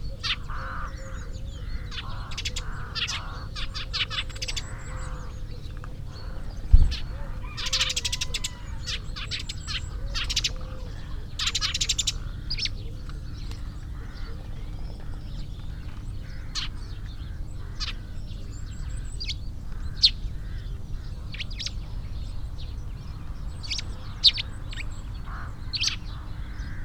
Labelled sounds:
Eurasian Tree Sparrow (Passer montanus)
- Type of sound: call